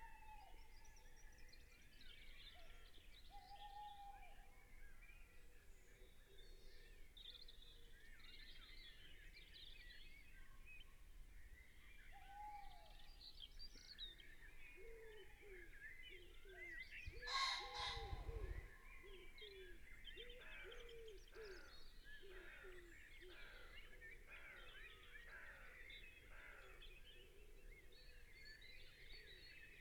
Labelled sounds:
Tawny Owl (Strix aluco)
- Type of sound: call